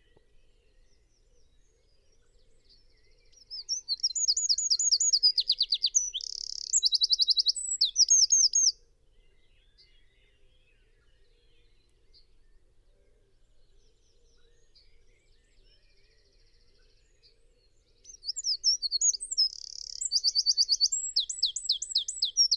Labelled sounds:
Eurasian Wren (Troglodytes troglodytes)
- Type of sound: song